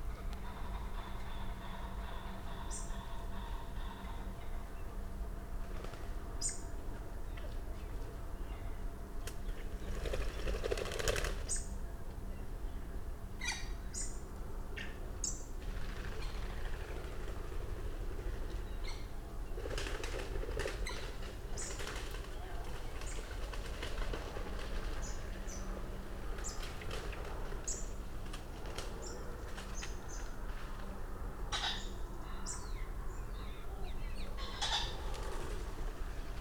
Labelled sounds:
Common Pheasant (Phasianus colchicus)